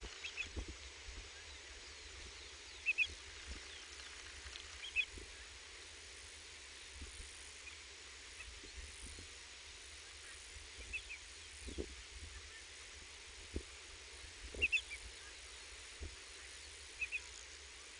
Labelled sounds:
Greater Yellowlegs (Tringa melanoleuca)
- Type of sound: song
- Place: Florianopolis, Florianópolis, Santa Catarina, Brazil
- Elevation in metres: 0
- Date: 2011-12-18 09:46